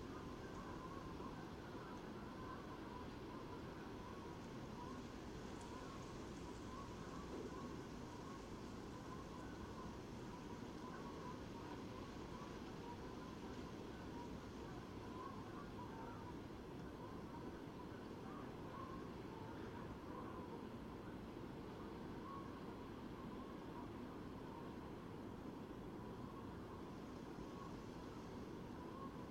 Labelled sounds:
Canada Goose (Branta canadensis)
- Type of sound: nocturnal flight call